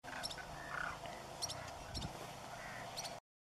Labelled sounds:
Pied Kingfisher (Ceryle rudis)
- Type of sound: call
- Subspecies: rudis
- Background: Demoiselle crane (Anthropoides virgo)
- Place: Virshi, Amravati, Maharashtra, India
- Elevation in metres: 320
- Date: 2013-01-15 12:30
- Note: Single Male bird was hower, seen during Amravati Cranes Monitoring Programme